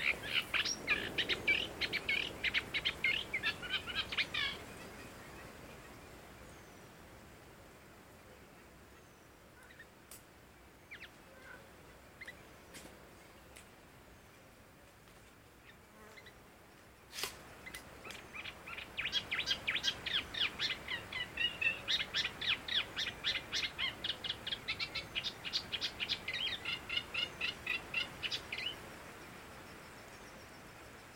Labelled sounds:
Eurasian Reed Warbler (Acrocephalus scirpaceus)
- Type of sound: song